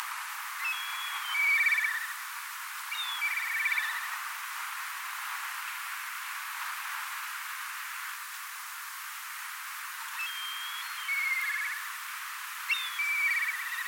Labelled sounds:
Black Kite (Milvus migrans)
- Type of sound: flight call
- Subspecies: lineatus
- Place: Eg, Batshireet, Khentii, Mongolia
- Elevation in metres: 1200
- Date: 2016-06-13 16:00
- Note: High pass filtered